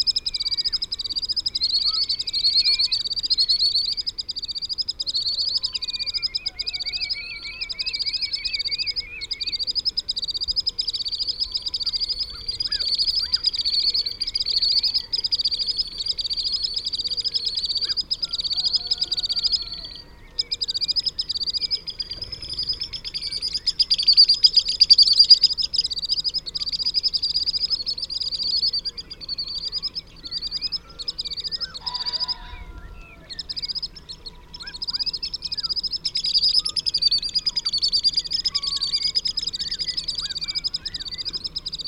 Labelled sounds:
Common Sandpiper (Actitis hypoleucos)